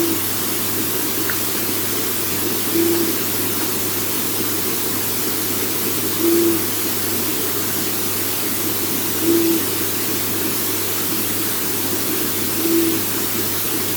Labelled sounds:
Long-eared Owl (Asio otus)
- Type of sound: song